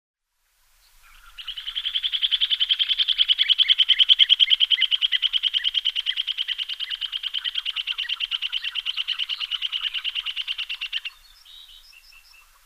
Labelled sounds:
Eastern Rock Nuthatch (Sitta tephronota)
- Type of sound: song
- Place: Almaty region, Kazakhstan
- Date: 2023-05-26 13:00